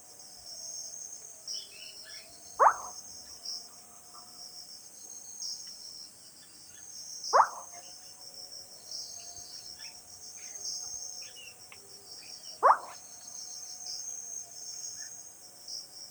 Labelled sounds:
Indian Scops Owl (Otus bakkamoena)
- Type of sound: call